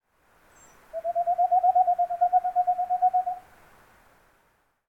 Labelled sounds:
Boreal Owl (Aegolius funereus)
- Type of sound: song
- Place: Arrondissement du Vigan (near Saint-Sauveur-Camprieu), Gard, Occitanie, France
- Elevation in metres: 1200
- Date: 2021-02-11 19:50